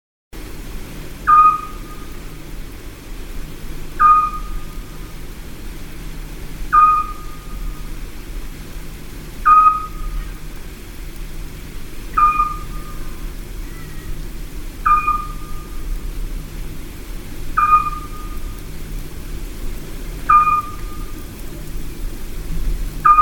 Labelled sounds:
Eurasian Scops Owl (Otus scops)
- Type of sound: song
- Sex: male
- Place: Étaules, Côte-d'Or, Bourgogne, France
- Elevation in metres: 500
- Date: 1983-06-15 22:00